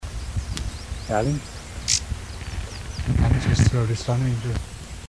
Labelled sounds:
Amethyst-throated Sunangel (Heliangelus amethysticollis)
- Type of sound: call
- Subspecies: laticlavius
- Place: Zamora-Chinchipe: Cerro Plateado camp 2, Ecuador
- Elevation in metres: 2150
- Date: 2012-08-22 06:15